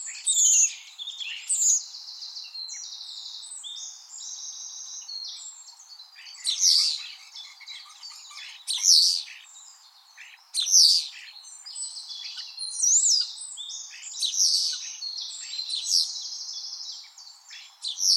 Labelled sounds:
Common Starling (Sturnus vulgaris)